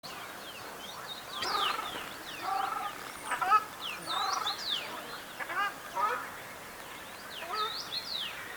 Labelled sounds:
Ruddy Shelduck (Tadorna ferruginea)
- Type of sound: flight call
- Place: Zhanakorgan District, Kyzylorda Province, Kazakhstan
- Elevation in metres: 360
- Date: 2014-05-03 08:30